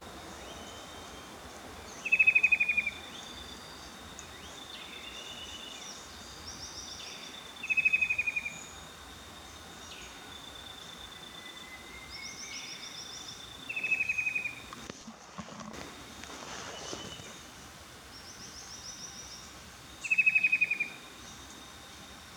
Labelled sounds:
Speckle-breasted Antpitta (Cryptopezus nattereri)
- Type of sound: call, song
- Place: Camping Municipal del Valle del Cuña Pirú Ecological Park, Cainguás, Misiones, Argentina
- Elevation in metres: 200
- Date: 2019-07-24 09:30
- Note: Register recorded into the forest, sound coming from medium height